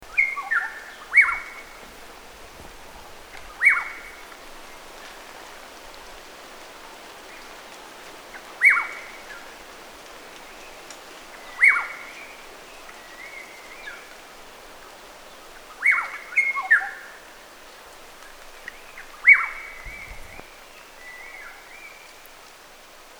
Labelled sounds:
Black-headed Oriole (Oriolus larvatus)
- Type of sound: alarm?, call
- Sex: male
- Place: Dzalanyama Forest Reserve, southern access road, Central Region, Malawi
- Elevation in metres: 1200
- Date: 2015-11-26 10:52